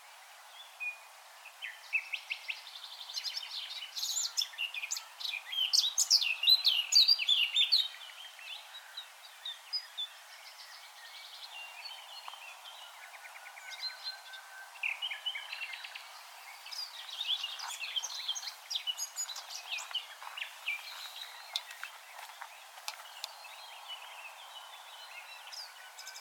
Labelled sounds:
Eurasian Blackcap (Sylvia atricapilla)
- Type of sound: song